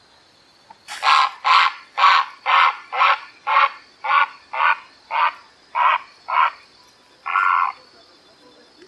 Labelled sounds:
Cocoi Heron (Ardea cocoi)
- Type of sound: flight call, song
- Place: Piscicultura - Goiânia, Goiânia, Goiás, Brazil
- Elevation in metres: 700
- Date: 2019-05-19 18:50